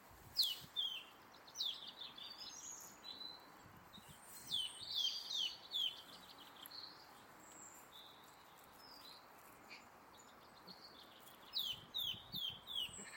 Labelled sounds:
Eurasian Nuthatch (Sitta europaea)
- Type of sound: call